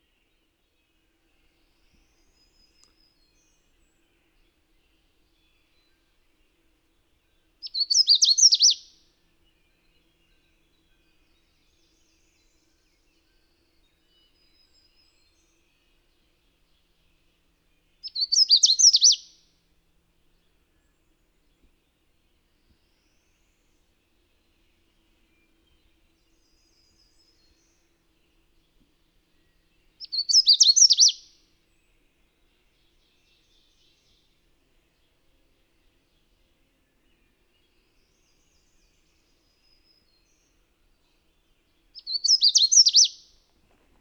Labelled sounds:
Canada Warbler (Cardellina canadensis)
- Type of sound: song